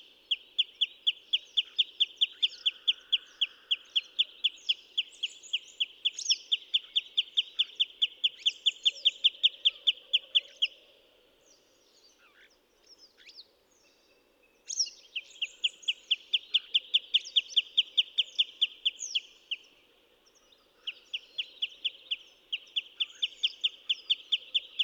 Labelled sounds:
Wood Sandpiper (Tringa glareola)
- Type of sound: alarm call